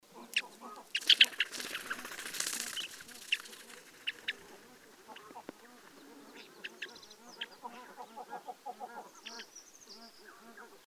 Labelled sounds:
Asian Rosy Finch (Leucosticte arctoa)
- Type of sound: call, take-off call
- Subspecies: sushkini
- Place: Bayankhongorijn Khukh Nuur, Mongolia
- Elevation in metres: 3100
- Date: 2013-06-03 21:28